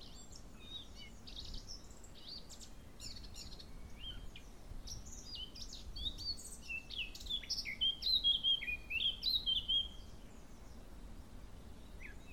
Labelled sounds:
Eurasian Blackcap (Sylvia atricapilla)
- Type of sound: song